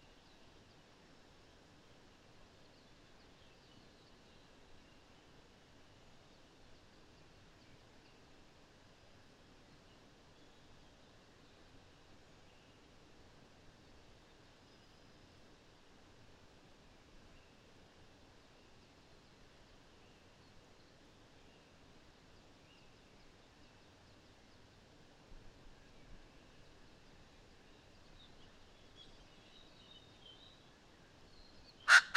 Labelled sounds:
Koklass Pheasant (Pucrasia macrolopha)
- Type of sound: song